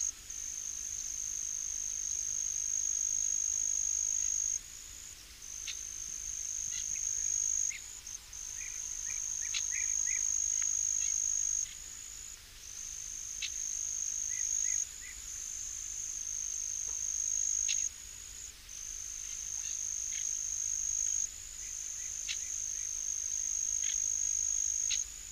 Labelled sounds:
Eurasian Reed Warbler (Acrocephalus scirpaceus)
- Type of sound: call